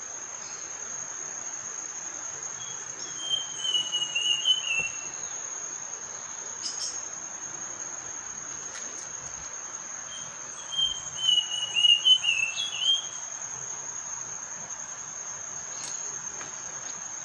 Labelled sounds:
Blue-black Grosbeak (Cyanoloxia cyanoides)
- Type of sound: call, song
- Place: El Valle de Antón, Coclé Province, Panama
- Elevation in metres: 600
- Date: 2021-09-05 12:58